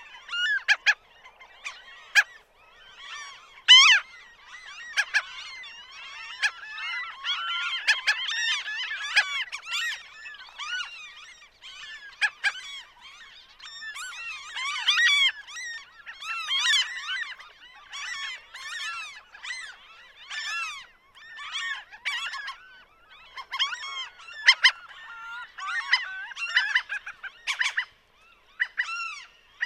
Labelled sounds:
Franklin's Gull (Leucophaeus pipixcan)
- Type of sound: call